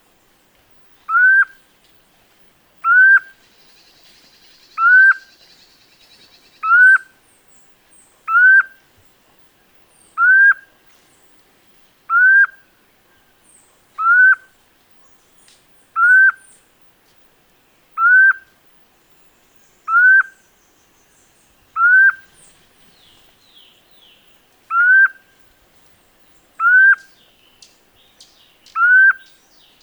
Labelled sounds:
White-faced Nunbird (Hapaloptila castanea)
- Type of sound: song